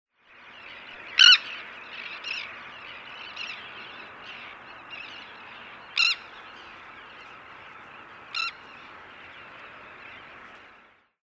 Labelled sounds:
Elegant Tern (Thalasseus elegans)
- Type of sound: flight call
- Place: Bolsa Chica Ecological Preserve, Huntington Beach, Orange County, California, United States
- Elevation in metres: 0
- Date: 2015-04-09 06:55